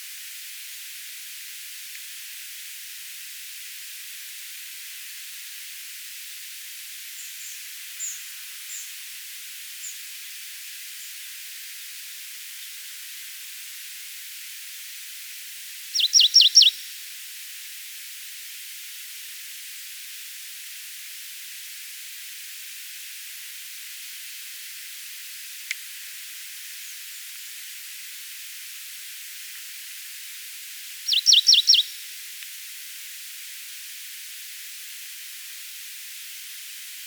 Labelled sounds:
Dusky Warbler (Phylloscopus fuscatus)
- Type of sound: song